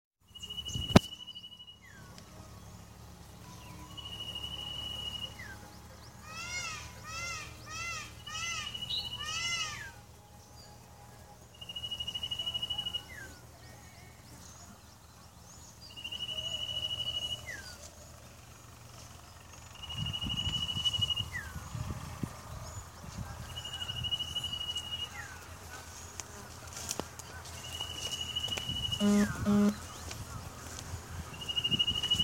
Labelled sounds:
Common Iora (Aegithina tiphia)
- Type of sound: song
- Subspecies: tiphia
- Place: Sikanderpur Khurd, Lucknow, Uttar Pradesh, India
- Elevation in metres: 120
- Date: 2015-08-15 07:42
- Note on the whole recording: Was watching common iora and hearing calls the whole day